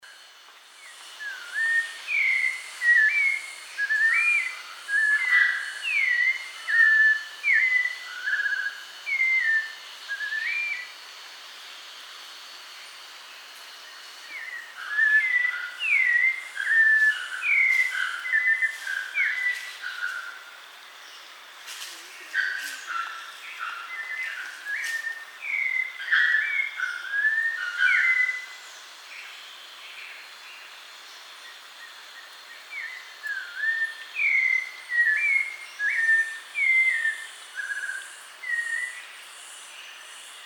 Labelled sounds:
White-necked Thrush (Turdus albicollis)
- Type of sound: song
- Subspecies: albicollis
- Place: Reserva Ecológica de Guapiaçu, RJ, Brazil
- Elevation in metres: 150
- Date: 2006-11-01 10:34